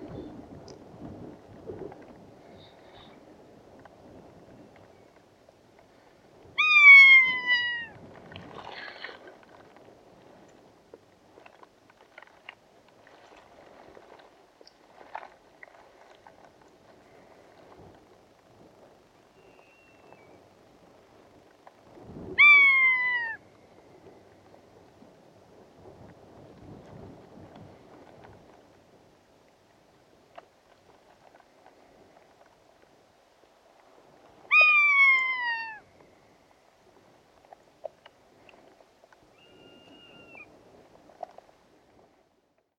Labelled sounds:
Rough-legged Buzzard (Buteo lagopus)